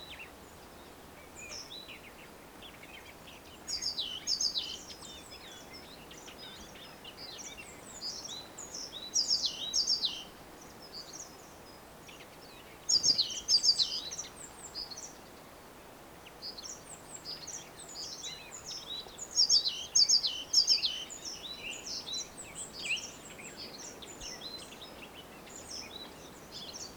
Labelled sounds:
African Blue Tit (Cyanistes teneriffae)
- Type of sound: song